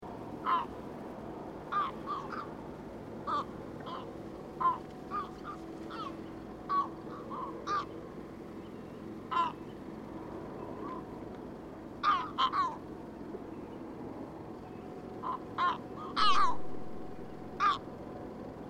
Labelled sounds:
Eurasian Bittern (Botaurus stellaris)
- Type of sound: flight call
- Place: Yanbu Al Bahr, Al Madinah Province, Saudi Arabia
- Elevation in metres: 20
- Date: 2018-11-11 18:00